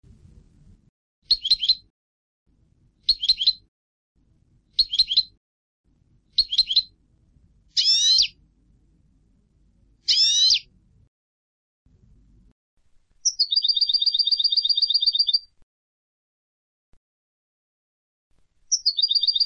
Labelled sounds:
European Goldfinch (Carduelis carduelis)
- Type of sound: song